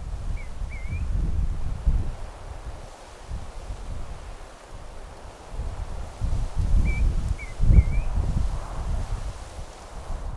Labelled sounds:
Tawny Antpitta (Grallaria quitensis)
- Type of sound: song